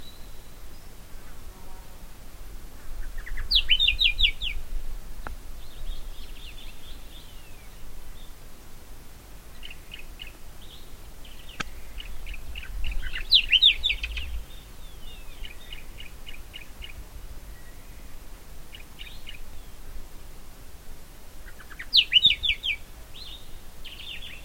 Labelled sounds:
Layard's Warbler (Curruca layardi)
- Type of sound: song
- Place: Graaff-Reinet, Western District, Eastern Cape, South Africa
- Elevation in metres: 1100
- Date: 2016-01-19 08:00